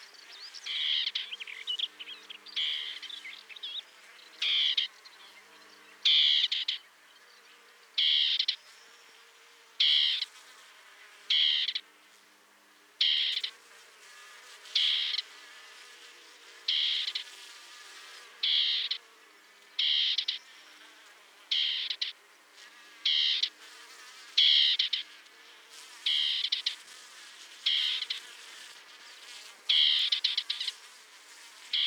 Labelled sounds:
Dartford Warbler (Curruca undata)
- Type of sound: alarm call, call, song, song in flight
- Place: Opoul-Périllos, Pyrénées-Orientales, Languedoc-Roussillon, France
- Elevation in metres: 300
- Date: 2018-05-20 10:00